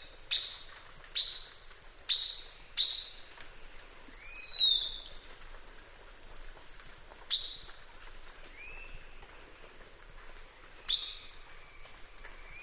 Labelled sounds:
Melodious Blackbird (Dives dives)
- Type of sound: call